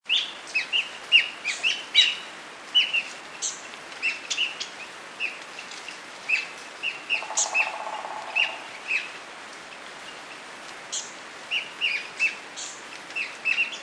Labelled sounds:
Ferruginous Antbird (Drymophila ferruginea)
- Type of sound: call
- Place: Itatiaia National Park. Rio Maromba trail, Brazil
- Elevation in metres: 2400
- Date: 1998-06-28 07:10
- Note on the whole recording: montane forest - at least 2 birds vocalizing